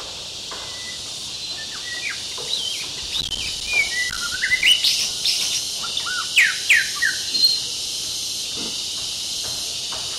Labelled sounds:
White-vented Shama (Copsychus niger)
- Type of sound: call, song
- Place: Sabang, Palawan, Philippines
- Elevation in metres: 110
- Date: 2015-01-30 09:30